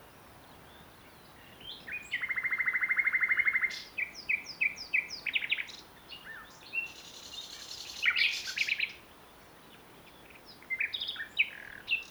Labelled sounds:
Common Nightingale (Luscinia megarhynchos)
- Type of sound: song
- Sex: male
- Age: adult
- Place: Lhuître, Aube, Grand Est, France
- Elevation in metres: 130
- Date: 2020-04-24 10:00